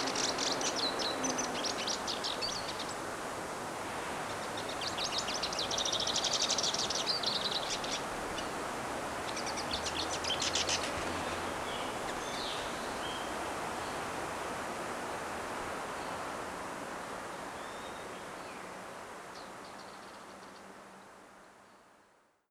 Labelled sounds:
Black-chinned Siskin (Spinus barbatus)
- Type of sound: song